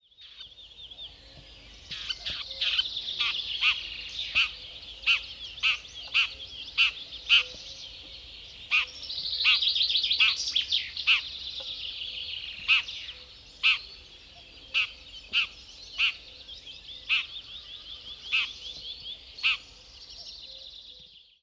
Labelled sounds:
Red-backed Shrike (Lanius collurio)
- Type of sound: call
- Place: Gmina Kadzidło (near Karaska), ostrołęcki, Mazowieckie, Poland
- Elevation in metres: 120
- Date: 2021-05-31 04:30
- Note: Calling from the tree-top. Pine forest edge, meadows